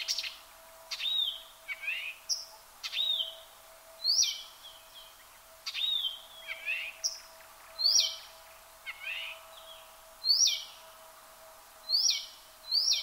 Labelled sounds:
Blyth's Reed Warbler (Acrocephalus dumetorum)